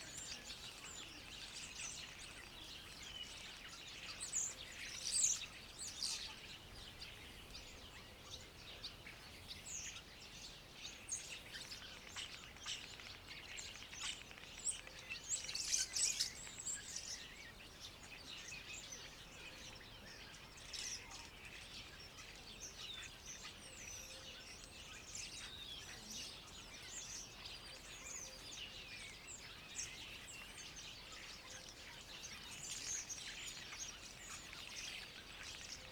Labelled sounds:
Common Starling (Sturnus vulgaris)
- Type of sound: call